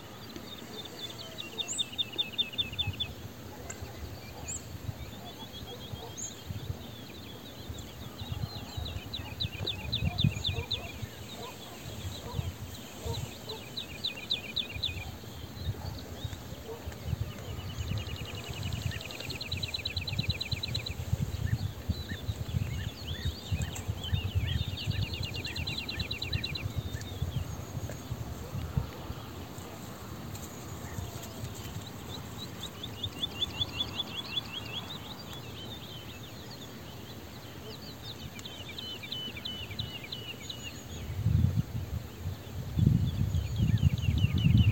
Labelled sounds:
Woodlark (Lullula arborea)
- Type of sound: song